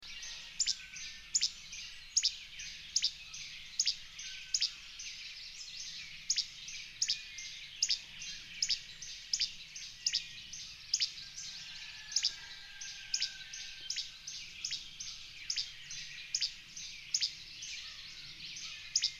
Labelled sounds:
Least Flycatcher (Empidonax minimus)
- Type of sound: song
- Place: Sax-Zim Bog, St. Louis Co., Minnesota, United States
- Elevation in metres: 400
- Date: 2021-06-18 04:54